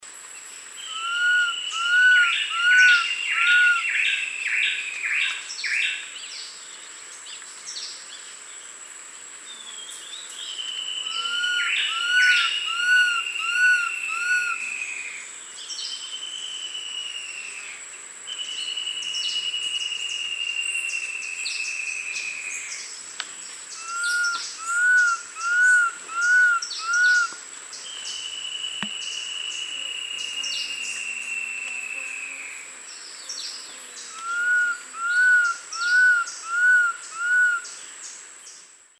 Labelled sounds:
Fasciated Antshrike (Cymbilaimus lineatus)
- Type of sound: song
- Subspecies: intermedius
- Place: Rio Javarí. Lago Santo Antonio, Peru
- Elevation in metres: 80
- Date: 2003-09-20 10:05
- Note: Várzea forest. Male